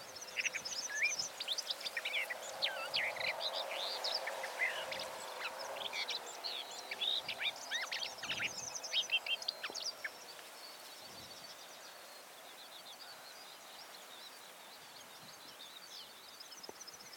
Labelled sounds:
Common Whitethroat (Curruca communis)
- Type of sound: song